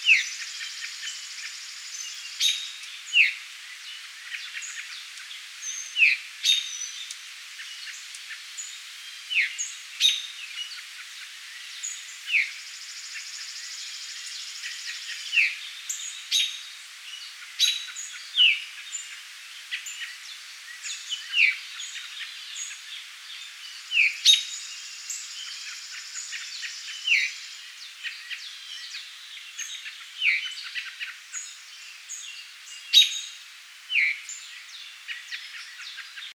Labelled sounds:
Veery (Catharus fuscescens)